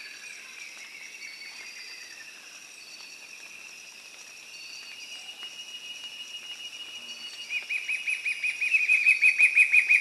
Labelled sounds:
East Amazonian Fire-eye (Pyriglena leuconota)